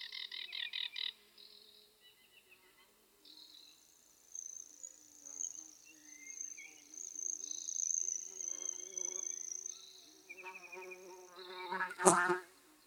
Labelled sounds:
Aquatic Warbler (Acrocephalus paludicola)
- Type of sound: song